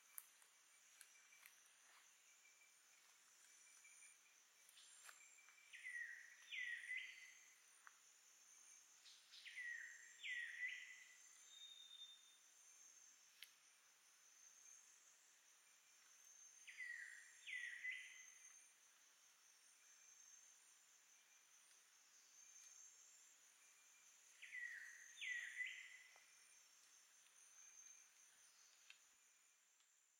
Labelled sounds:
African Emerald Cuckoo (Chrysococcyx cupreus)
- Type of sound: song